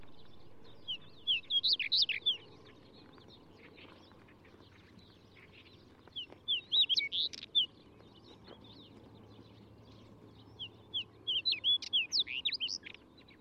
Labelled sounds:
Pied Bush Chat (Saxicola caprata)
- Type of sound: song
- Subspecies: rossorum
- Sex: male
- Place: Karaulbazar District, Bukhara Province, Uzbekistan
- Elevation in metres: 240
- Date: 2006-04-25 15:30